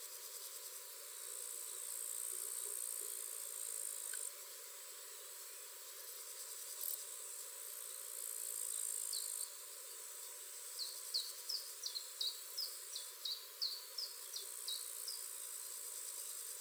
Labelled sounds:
Common Chiffchaff (Phylloscopus collybita)
- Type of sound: song